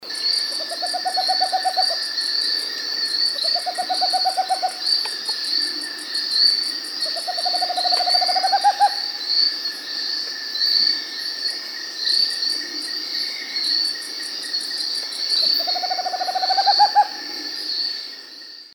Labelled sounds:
Tropical Screech Owl (Megascops choliba)
- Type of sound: Song
- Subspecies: choliba
- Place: Brazil Intervales State Park. Residential area, Brazil
- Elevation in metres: 830
- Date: 2003-10-07 18:29